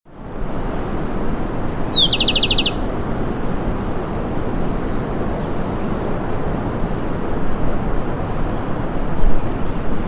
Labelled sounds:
Rufous-collared Sparrow (Zonotrichia capensis)
- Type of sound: song
- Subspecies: carabayae
- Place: Carrizales, Abra Malaga Area, Cusco, Peru
- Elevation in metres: 3100
- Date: 2009-04-16 10:45